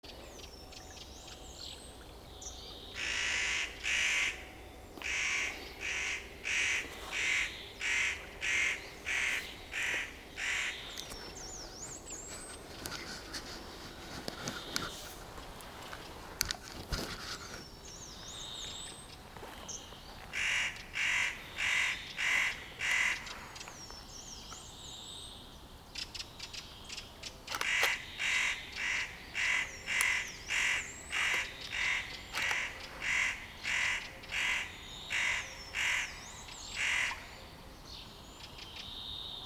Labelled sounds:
Spotted Nutcracker (Nucifraga caryocatactes)
- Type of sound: call
- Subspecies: macrorhynchos
- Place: Noyabrsk, Gorod Noyabr'sk, Yamalo-Nenetskiy, Russian Federation
- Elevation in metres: 100
- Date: 2018-06-12 07:00